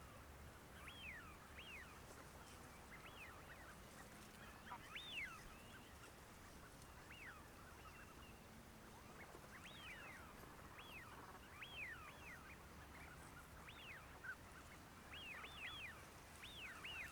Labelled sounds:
Eurasian Wigeon (Mareca penelope)
- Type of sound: call